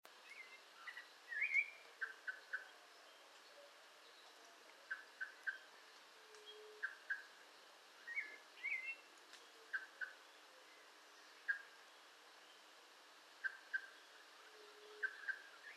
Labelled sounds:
Rufous-backed Thrush (Turdus rufopalliatus)
- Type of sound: alarm call, call, song
- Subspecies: rufopalliatus
- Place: Cañón Cieneguilla, Alamos, Sonora, MX, Mexico
- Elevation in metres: 400
- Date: 2018-07-22 06:45
- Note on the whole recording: different pair from any recorded earlier; one singing tentative song while another chucks, the singing bird switching to loud, clear whistle and chuck calls after 3:36; interval shortened at 4:35; wings were flicked and tail pumped with many of the chuck calls; one rapid chuck series after 5:14